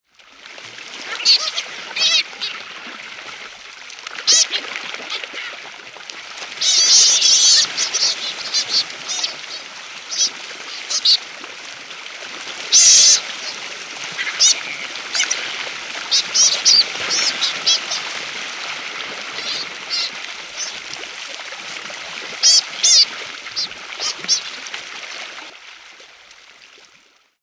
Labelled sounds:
Chilelire (Puffinus creatopus)
- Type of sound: call
- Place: Frente a San Antonio, V Region, Chile
- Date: 2003-10-17